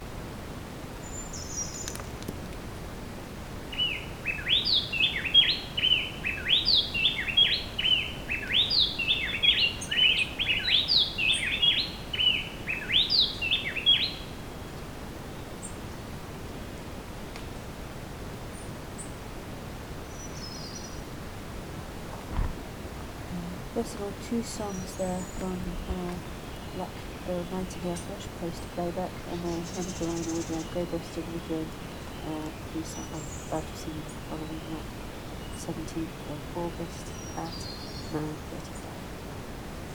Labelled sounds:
Grey-breasted Wood Wren (Henicorhina leucophrys)
- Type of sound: song
- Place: Panama
- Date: 2009-08-17